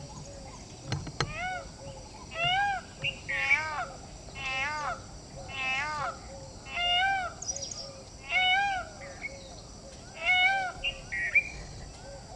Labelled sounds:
Indian Peafowl (Pavo cristatus)
- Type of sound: call
- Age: adult
- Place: Hanchinal, Bijapur, Karnataka, India
- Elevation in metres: 550
- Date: 2019-12-27 07:00